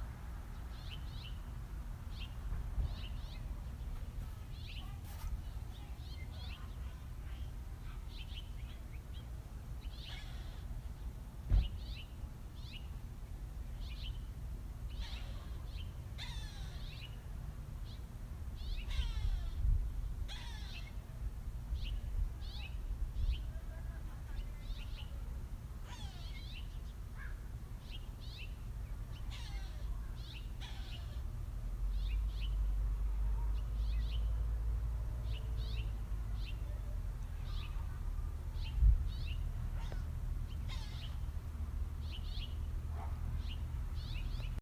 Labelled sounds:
Cooper's Hawk (Accipiter cooperii)
- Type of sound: call